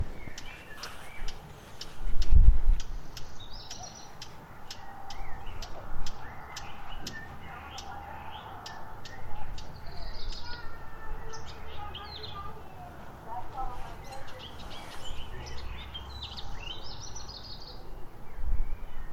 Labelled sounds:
Eurasian Blackcap (Sylvia atricapilla)
- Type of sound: alarm call
- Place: Region Hannover (near Uetze), Niedersachsen, Germany
- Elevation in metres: 60
- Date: 2021-05-09 17:15